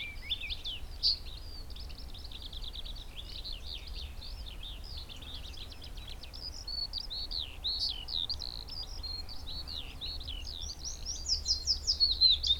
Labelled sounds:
Willow Warbler (Phylloscopus trochilus)
- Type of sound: song